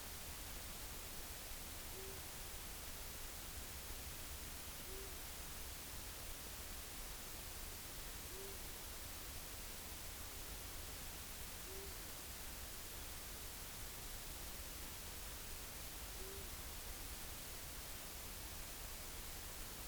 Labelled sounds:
Long-eared Owl (Asio otus)
- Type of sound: song
- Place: Arrondissement de Carpentras (near Bédoin), Vaucluse, Provence-Alpes-Côte d'Azur, France
- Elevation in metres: 1800
- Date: 2022-05-10 01:30